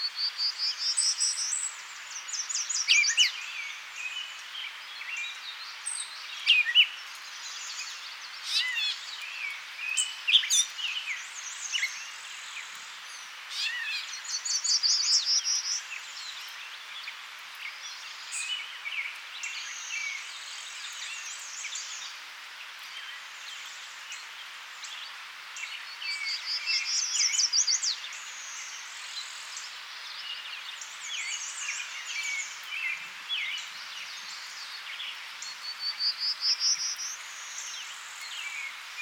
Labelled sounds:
Prairie Warbler (Setophaga discolor)